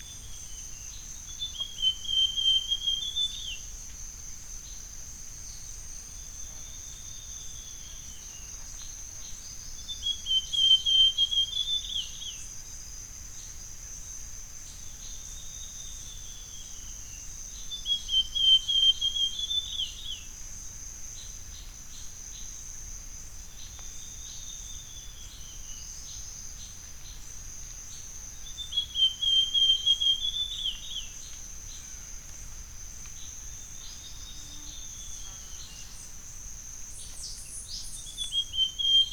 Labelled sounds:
Amazonian Grosbeak (Cyanoloxia rothschildii)
- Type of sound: song
- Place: Carajás, Salobo area, Pará, Brazil
- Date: 2005-01-12 11:30
- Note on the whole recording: ID certainty 100%. (Archiv. tape 352 side B track 41 seq. A)